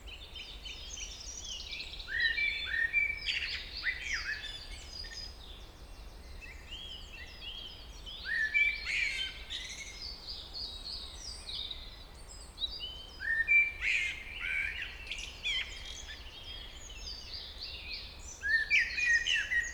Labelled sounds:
Common Blackbird (Turdus merula)
- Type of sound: song